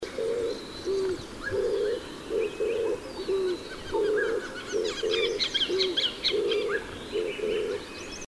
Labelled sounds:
Oriental Turtle Dove (Streptopelia orientalis)
- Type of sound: song
- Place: pm India pangot uttrakhand, India
- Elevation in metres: 2000
- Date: 2012-05-17 3:00